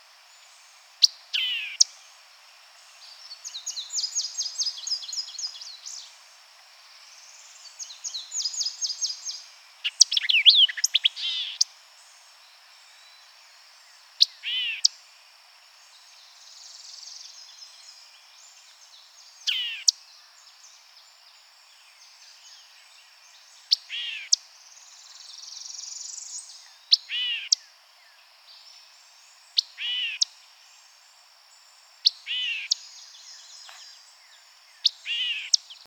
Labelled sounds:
White-eyed Vireo (Vireo griseus)
- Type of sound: song